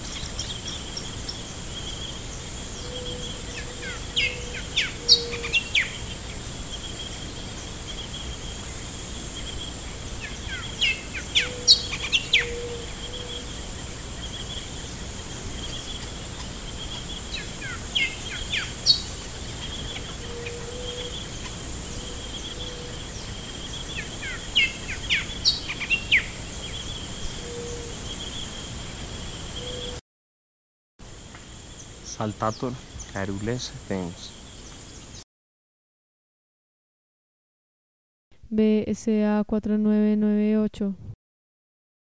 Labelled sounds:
Olivaceous Saltator (Saltator olivascens)